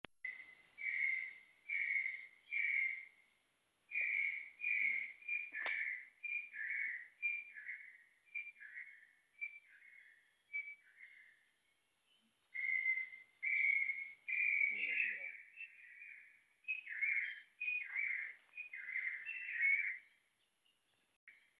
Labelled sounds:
Singing Quail (Dactylortyx thoracicus)
- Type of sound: song
- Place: Santiago Atitlán, Solola, Guatemala
- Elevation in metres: 2300
- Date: 2015-09-27 13:00